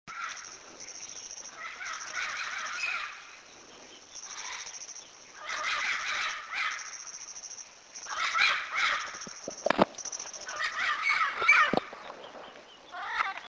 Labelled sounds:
Turquoise-fronted Amazon (Amazona aestiva)
- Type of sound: Call
- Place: Goiatins Tocantins, Brazil
- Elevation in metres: 190
- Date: 2007-01-25